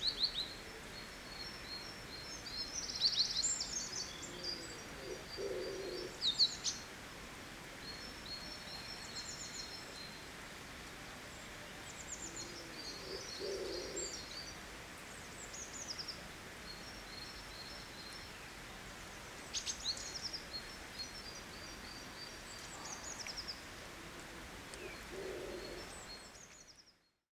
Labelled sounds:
Common Wood Pigeon (Columba palumbus)
- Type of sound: song